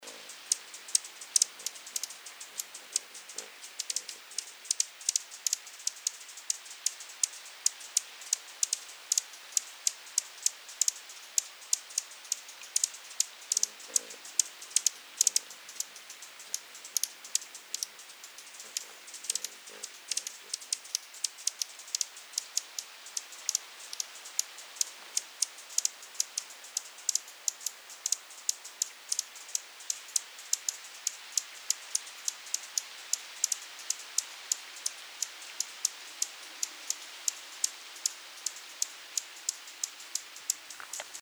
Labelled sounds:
Anna's Hummingbird (Calypte anna)
- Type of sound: call
- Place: Portal, Arizona, United States
- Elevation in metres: 1400
- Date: 2012-11-02 06:30
- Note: a migrant or winterer at this location; calls of adult male, perched and in flight